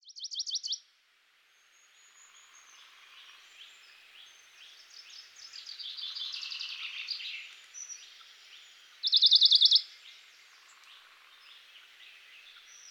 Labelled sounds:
Western Bonelli's Warbler (Phylloscopus bonelli)
- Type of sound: song
- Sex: male
- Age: adult
- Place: La Moraña (near Arévalo), Ávila, Castilla y León, Spain
- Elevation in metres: 800
- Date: 2021-05-23 12:30
- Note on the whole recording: Bird perched on a pinus tree. Habitat: Pinus pinaster forest, near of Adaja river